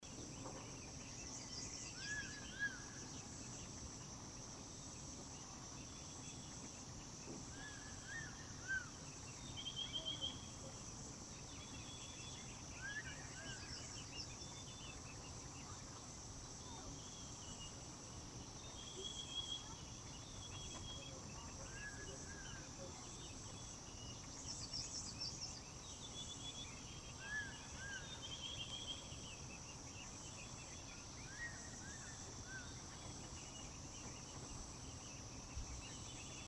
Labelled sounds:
Crested Serpent Eagle (Spilornis cheela)
- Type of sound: call, flight call, song
- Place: Kechuperi, West Sikkim, Sikkim, India @ (27.3494, 88.1906), India
- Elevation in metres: 1800
- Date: 2017-06-05 09:40